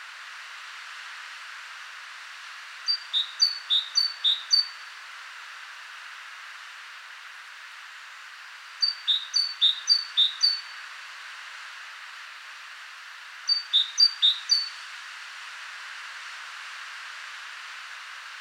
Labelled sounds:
Great Tit (Parus major)
- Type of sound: song